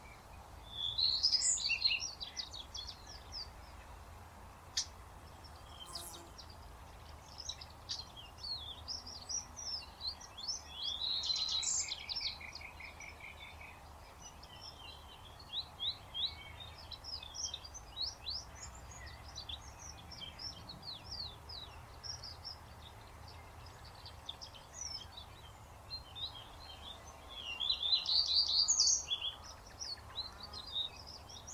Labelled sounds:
Common Redstart (Phoenicurus phoenicurus)
- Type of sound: call, song
- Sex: male
- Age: adult
- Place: Handschuhsheimer Feld, (near Heidelberg), Baden-Württemberg, Germany
- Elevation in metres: 110
- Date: 2023-04-27 11:52